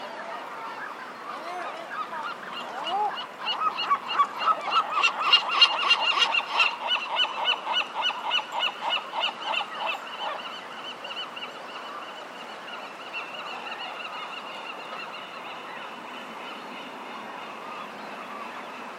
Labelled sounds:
Western Gull (Larus occidentalis)
- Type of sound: begging call, call
- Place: Cannery Row, Monterey County, California, United States
- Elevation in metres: 0
- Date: 2016-07-25 18:05
- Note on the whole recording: Brandt's Cormorants in background are same colony as XC354689 and XC354688